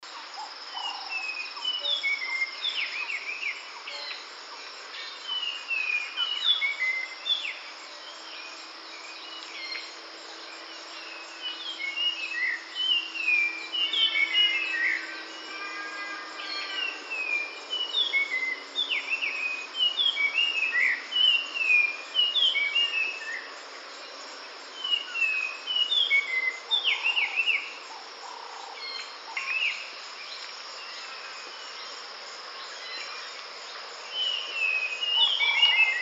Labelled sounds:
Bearded Scrub Robin (Cercotrichas quadrivirgata)
- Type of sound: song
- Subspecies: quadrivirgata
- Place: Arabuko-Sokoke Forest, Kenya
- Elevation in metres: 60
- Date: 2018-12-03 06:31